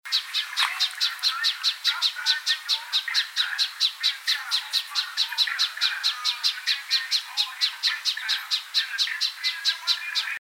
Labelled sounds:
Scarlet-chested Sunbird (Chalcomitra senegalensis)
- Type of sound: call
- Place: Dona Alice - Costa do Sol, Maputo, Mozambique
- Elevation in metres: 0
- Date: 2018-11-11 10:30